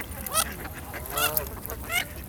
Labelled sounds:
Mandarin Duck (Aix galericulata)
- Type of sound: call
- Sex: female
- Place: Bramhall Park (near Bramhall), Greater Manchester, England, United Kingdom
- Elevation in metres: 70
- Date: 2023-12-19 14:30
- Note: Calls from female competing for food with other ducks; British populations are feral